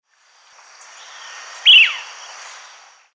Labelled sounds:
Scalloped Woodcreeper (Lepidocolaptes falcinellus)
- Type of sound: song
- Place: Yaboti, Misiones, Argentina
- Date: 1992-01-22